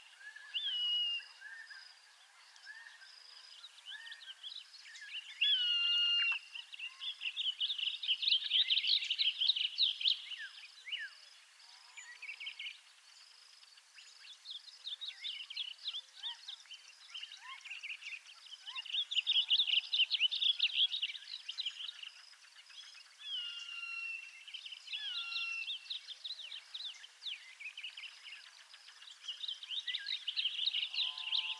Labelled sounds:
Swainson's Hawk (Buteo swainsoni)
- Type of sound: call